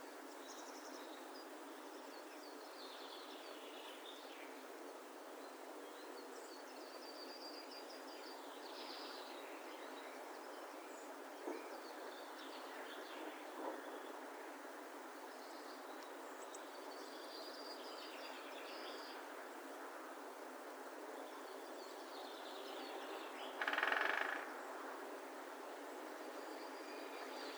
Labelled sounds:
Lesser Spotted Woodpecker (Dryobates minor)
- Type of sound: drumming